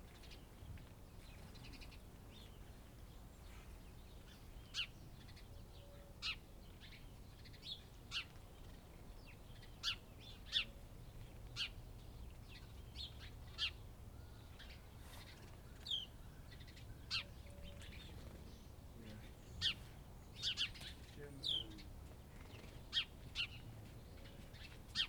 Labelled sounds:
House Sparrow (Passer domesticus)
- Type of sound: call